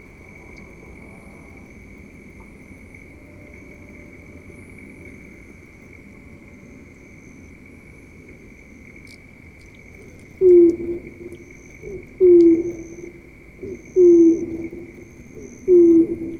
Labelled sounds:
Japanese Night Heron (Gorsachius goisagi)
- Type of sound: song